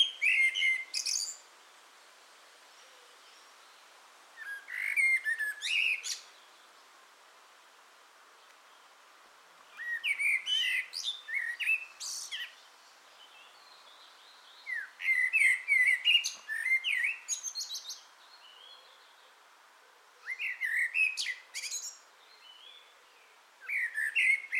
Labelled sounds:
Common Blackbird (Turdus merula)
- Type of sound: song